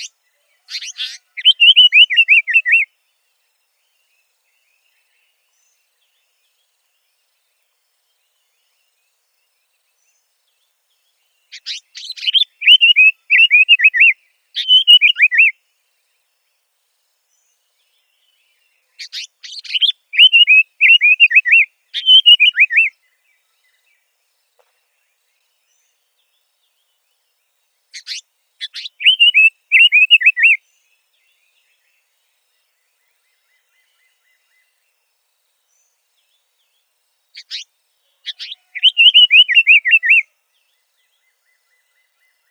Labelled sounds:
African Paradise Flycatcher (Terpsiphone viridis)
- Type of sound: song